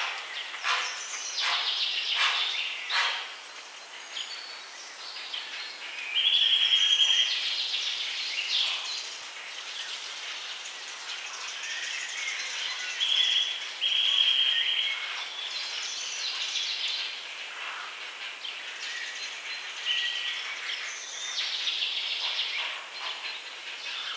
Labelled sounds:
Grey Heron (Ardea cinerea)